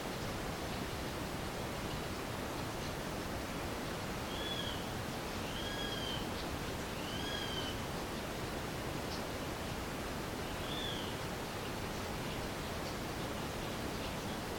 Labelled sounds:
Tawny Owl (Strix aluco)
- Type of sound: call
- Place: Great Britain (near Wimborne Minster), Dorset, England, United Kingdom
- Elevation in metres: 20
- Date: 2020-09-10 03:30